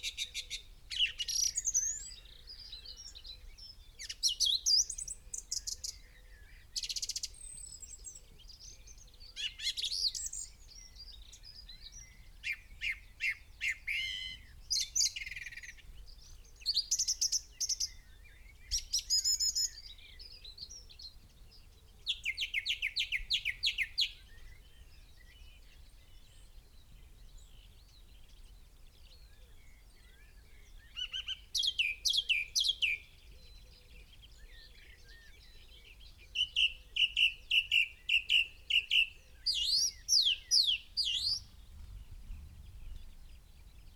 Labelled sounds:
Song Thrush (Turdus philomelos)
- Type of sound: song